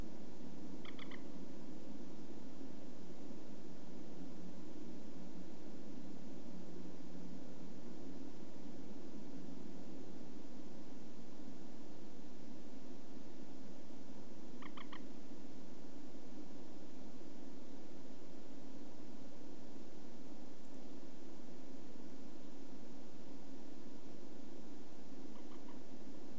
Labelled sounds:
Common Moorhen (Gallinula chloropus)
- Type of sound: nocturnal flight call
- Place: Beaumont-lès-Valence, Drôme, Auvergne-Rhône-Alpes, France
- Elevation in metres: 150
- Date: 2020-03-28 02:34